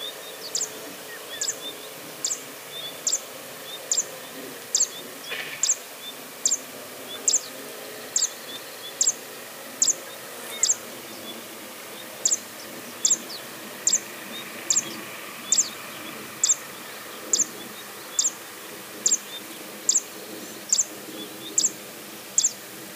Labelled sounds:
Zitting Cisticola (Cisticola juncidis)
- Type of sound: song